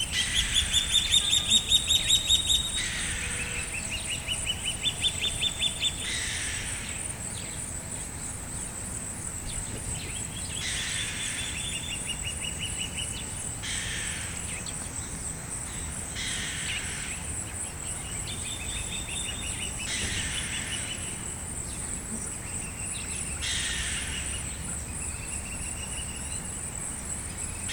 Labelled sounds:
Gabar Goshawk (Micronisus gabar)
- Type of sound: call